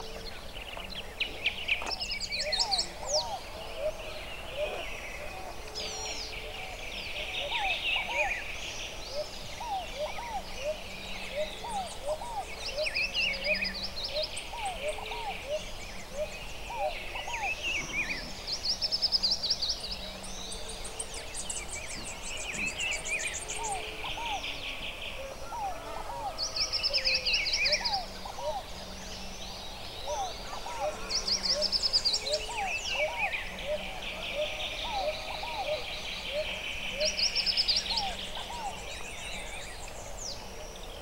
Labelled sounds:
Plain-breasted Ground Dove (Columbina minuta)
- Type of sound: song
- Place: West of Jeremoabo, Bahia, Brazil
- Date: 2004-01-25 06:30
- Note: ID certainty 90%. (Archiv. tape 301 side A track 31 seq. A)